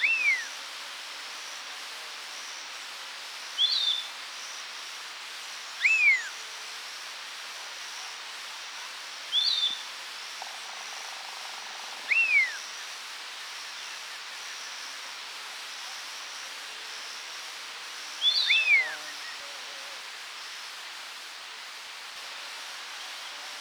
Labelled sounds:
Large Elaenia (Elaenia spectabilis)
- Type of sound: call